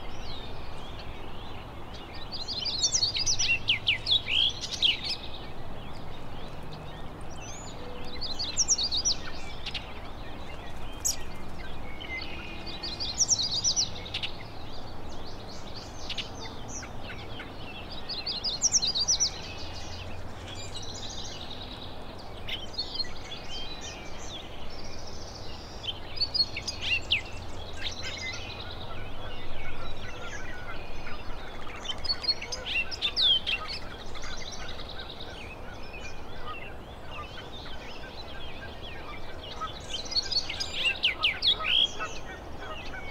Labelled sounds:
Orchard Oriole (Icterus spurius)
- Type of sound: song